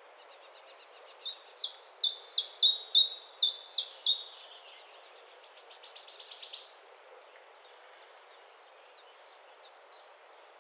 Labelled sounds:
Common Chiffchaff (Phylloscopus collybita)
- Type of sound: song